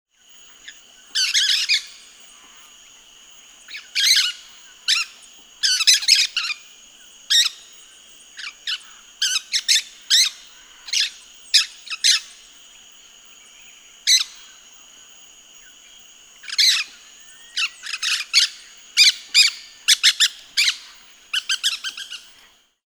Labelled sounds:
Santarem Parakeet (Pyrrhura amazonum)
- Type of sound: call
- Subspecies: amazonum
- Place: Cristalino Jungle Lodge, MT, Brazil
- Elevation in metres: 200
- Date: 2011-08-20 11:35